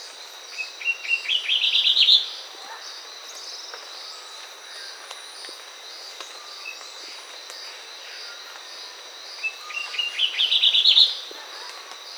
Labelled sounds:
Two-banded Warbler (Myiothlypis bivittata)
- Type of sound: song
- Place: Serranía Sadiri, Madidi NP, La Paz, Bolivia
- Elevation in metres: 900
- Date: 2017-11-07 08:00
- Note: After playback but a while ago. Low-pass filtered at 400 Hz